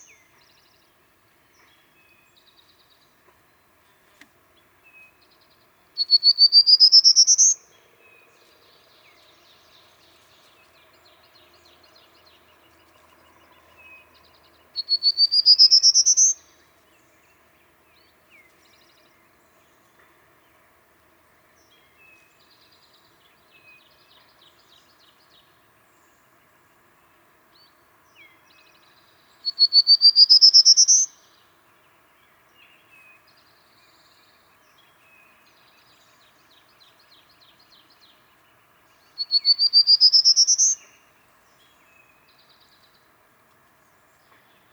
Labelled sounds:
Prairie Warbler (Setophaga discolor)
- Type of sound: song